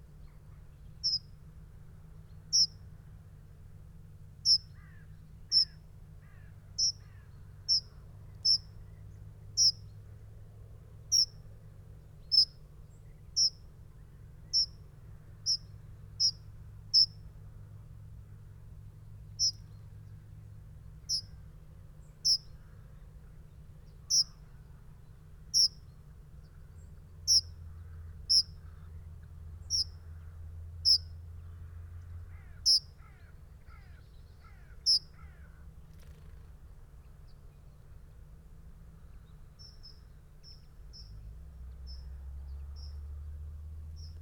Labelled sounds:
Dunnock (Prunella modularis)